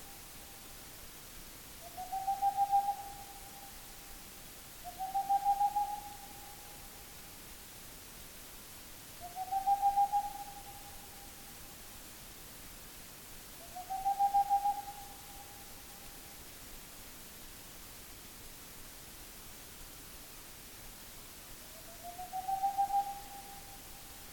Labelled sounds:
Boreal Owl (Aegolius funereus)
- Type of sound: song